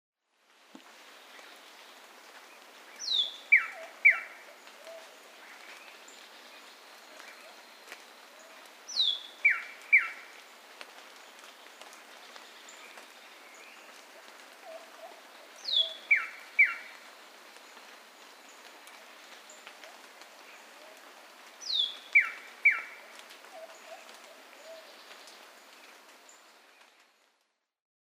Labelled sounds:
Long-billed Wren (Cantorchilus longirostris)
- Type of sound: song
- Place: São Sebastião, São Sebastião, São Paulo, Brazil
- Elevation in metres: 480
- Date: 2013-07-26 10:30